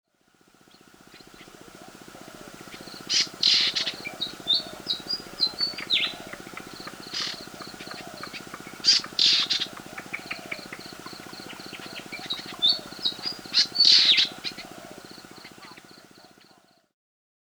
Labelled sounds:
Pin-striped Tit-Babbler (Mixornis gularis)
- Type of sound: song
- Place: Kratie, Cambodia
- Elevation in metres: 100